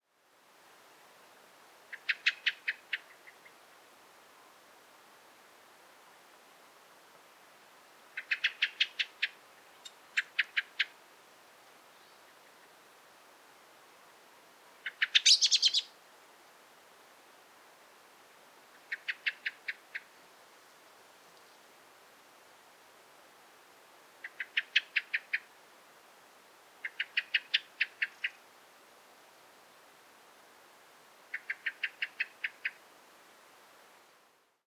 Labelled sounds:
Common Blackbird (Turdus merula)
- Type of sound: call
- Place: Sääre, Saaremaa Parish, Saare County, Estonia
- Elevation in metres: 0
- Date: 2022-10-27 09:00